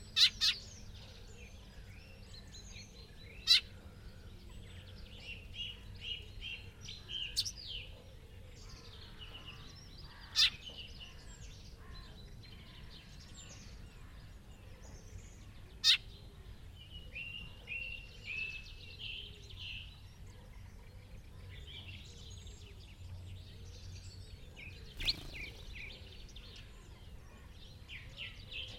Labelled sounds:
Eurasian Tree Sparrow (Passer montanus)
- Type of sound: call